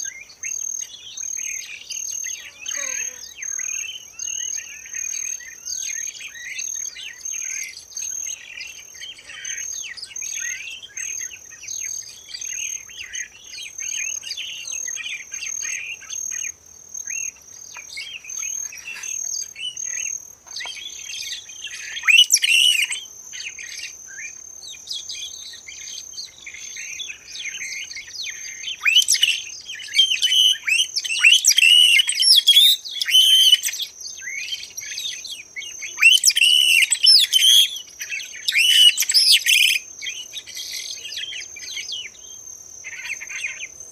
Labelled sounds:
Yellow-rumped Marshbird (Pseudoleistes guirahuro)
- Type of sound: song